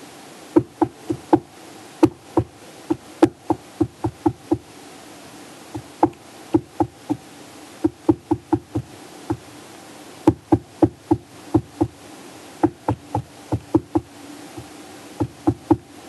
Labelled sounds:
Black Woodpecker (Dryocopus martius)
- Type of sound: drumming